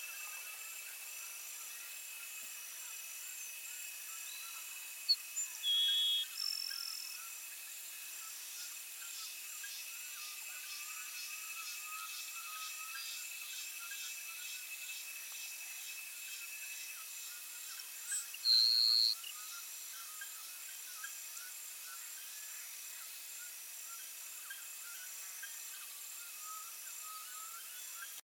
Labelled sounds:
Grassland Sparrow (Ammodramus humeralis)
- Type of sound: song